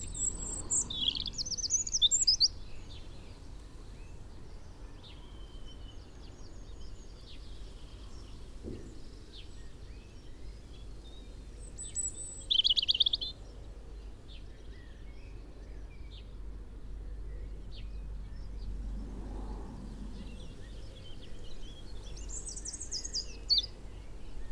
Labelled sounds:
European Robin (Erithacus rubecula)